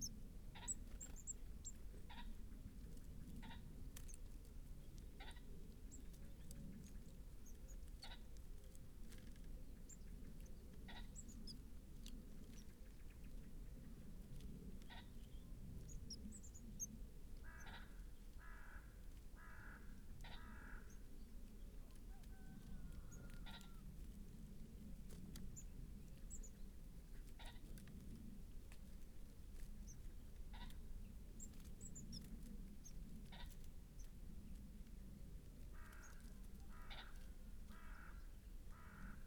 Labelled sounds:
Eurasian Blue Tit (Cyanistes caeruleus)
- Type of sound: call